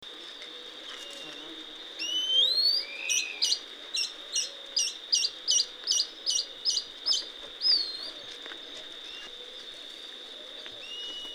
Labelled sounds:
Rusty-margined Flycatcher (Myiozetetes cayanensis)
- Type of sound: song
- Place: Munoz, Apure, Venezuela
- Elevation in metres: 80
- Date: 2009-02-24 08:00